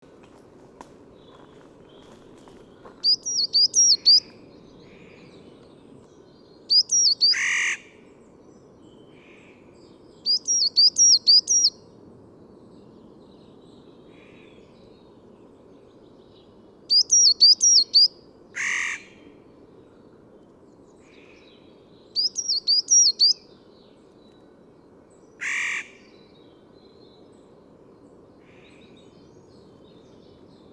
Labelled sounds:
Coal Tit (Periparus ater)
- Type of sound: song
- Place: La Vanoise National Park (near Sollières-Sardières), Savoie, Rhone-Alpes, France
- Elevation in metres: 1600
- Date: 2013-06-24 07:30